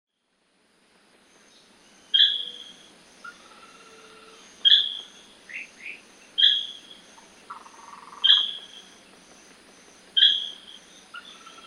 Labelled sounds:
Blackish Rail (Pardirallus nigricans)
- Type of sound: Song
- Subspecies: nigricans
- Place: Yacutinga Lodge, Andresito, Misiones, Argentina
- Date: 2003-03-19